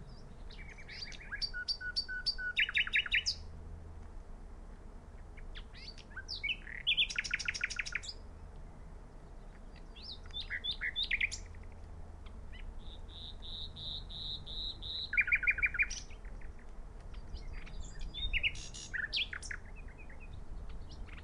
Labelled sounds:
Common Nightingale (Luscinia megarhynchos)
- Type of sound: song